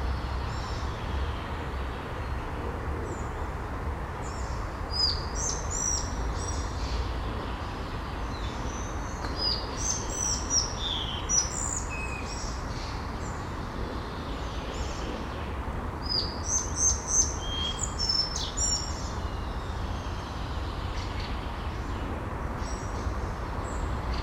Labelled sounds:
Collared Flycatcher (Ficedula albicollis)
- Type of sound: song